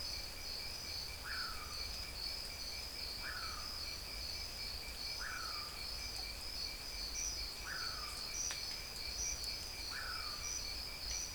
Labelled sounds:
Ocellated Poorwill (Nyctiphrynus ocellatus)
- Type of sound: song